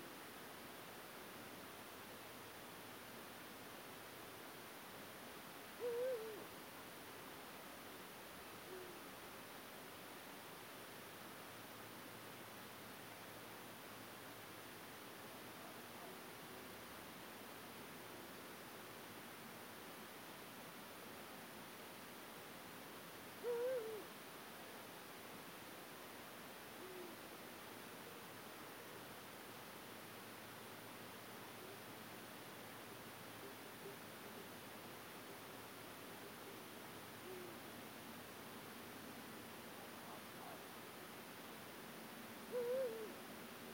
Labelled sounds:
Eurasian Eagle-Owl (Bubo bubo)
- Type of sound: song